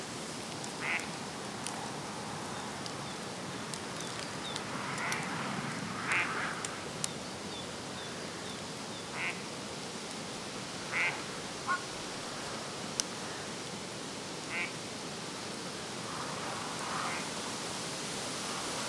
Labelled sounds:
Mallard (Anas platyrhynchos)
- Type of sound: call
- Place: Conceição de Tavira, Tavira, Faro, Portugal
- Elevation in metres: 90
- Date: 2019-03-23 17:10
- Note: Gravador / Recorder - Zoom H1n - Microfones imbutidos - Built-in microphones Gravação feita num pequeno lago. / Recorded in a small lake. Goraz - Nycticorax nycticorax at 00:11